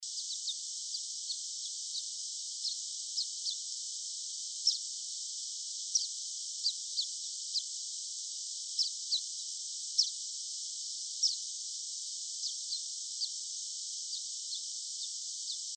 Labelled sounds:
Tawny Pipit (Anthus campestris)
- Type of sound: flight call
- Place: Lommel, Limburg, Vlaams Gewest, Belgium
- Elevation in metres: 10
- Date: 2018-09-05 10:00